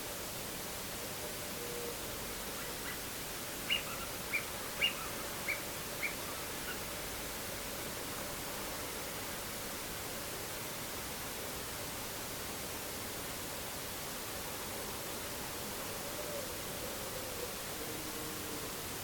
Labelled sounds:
Eurasian Wigeon (Mareca penelope)
- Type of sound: flight call
- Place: North Norfolk District (near Holt), Norfolk, England, United Kingdom
- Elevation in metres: 60
- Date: 2017-10-09 03:00